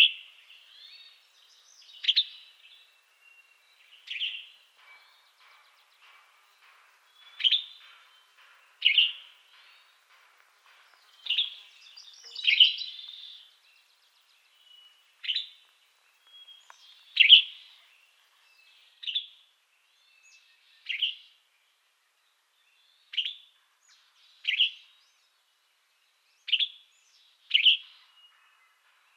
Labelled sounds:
Western Tanager (Piranga ludoviciana)